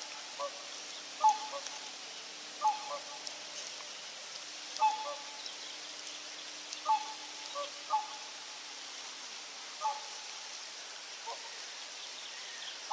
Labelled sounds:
Whooper Swan (Cygnus cygnus)